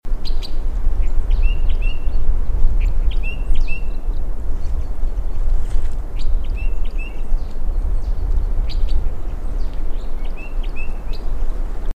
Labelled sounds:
Two-barred Crossbill (Loxia leucoptera)
- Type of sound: call
- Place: Nietupa Kolonia, Gmina Krynki, Podlaskie Voivodeship, Poland
- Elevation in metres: 150
- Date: 2014-01-31 10:30